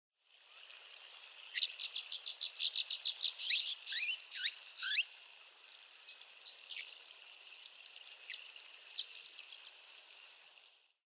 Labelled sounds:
Violet-green Swallow (Tachycineta thalassina)
- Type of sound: call
- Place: Mono Lake, south end, California, United States
- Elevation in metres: 2000
- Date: 2013-05-15 12:19
- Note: calling from a natural mineral formation (tufa) where they nest, by the lake